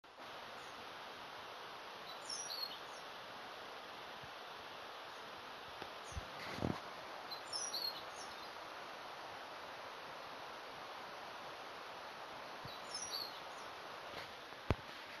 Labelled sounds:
Orange-billed Nightingale-Thrush (Catharus aurantiirostris)
- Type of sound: song
- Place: Salento, Quindío, Colombia
- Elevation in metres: 1800
- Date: 2018-08-24 08:30